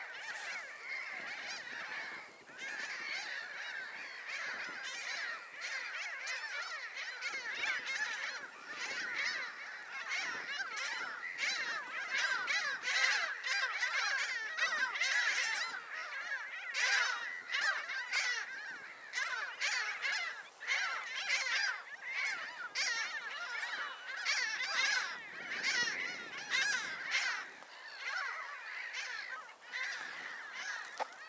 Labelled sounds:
Mediterranean Gull (Ichthyaetus melanocephalus)
- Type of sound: call, flight call
- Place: Arrondissement des Sables-d'Olonne (near Talmont-Saint-Hilaire), Vendée, Pays de la Loire, France
- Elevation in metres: 0
- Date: 2022-04-02 08:12
- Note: Active Recorder - Teensy recorder